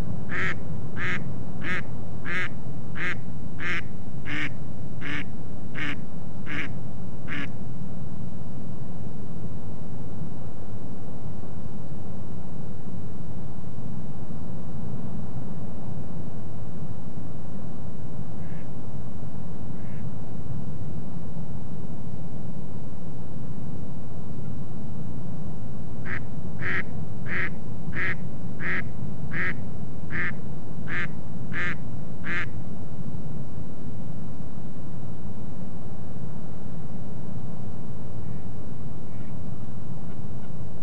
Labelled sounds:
Mallard (Anas platyrhynchos)
- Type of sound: nocturnal flight call